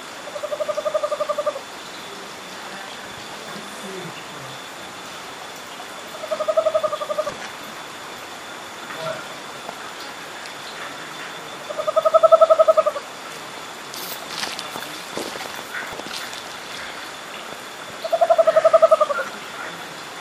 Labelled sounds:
Tropical Screech Owl (Megascops choliba)
- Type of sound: call, song
- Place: Alto Paraíso de Goiás, Alto Paraíso de Goiás, Goiás, Brazil
- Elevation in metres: 1200
- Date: 2021-06-24 5:59